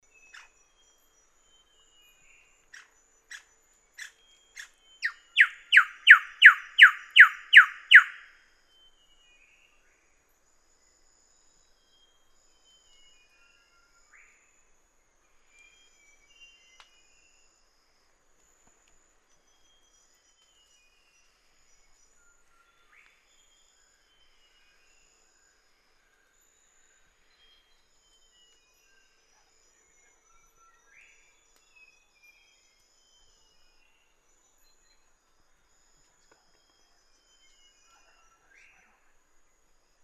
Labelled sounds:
Wilson's Bird-of-paradise (Diphyllodes respublica)
- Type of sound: song?
- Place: Batanta Island, Papua Barat, Indonesia
- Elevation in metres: 150
- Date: 2009-07-23 06:30